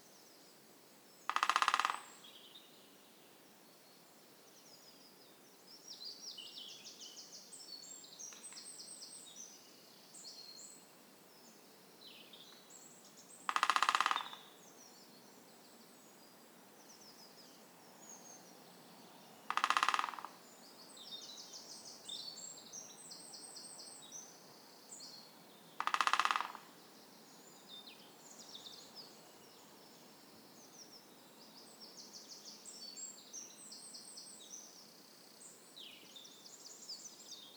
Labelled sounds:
Great Spotted Woodpecker (Dendrocopos major)
- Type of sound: drumming